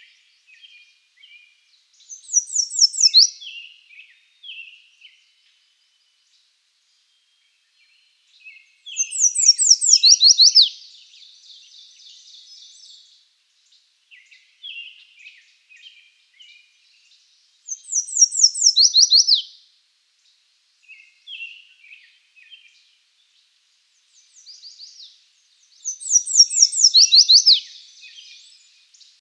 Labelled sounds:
American Yellow Warbler (Setophaga aestiva)
- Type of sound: song